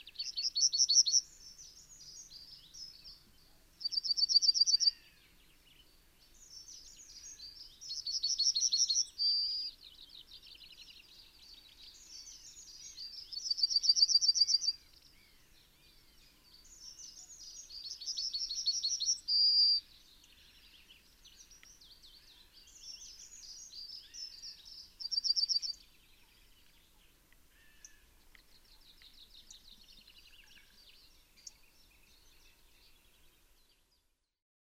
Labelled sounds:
Yellowhammer (Emberiza citrinella)
- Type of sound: song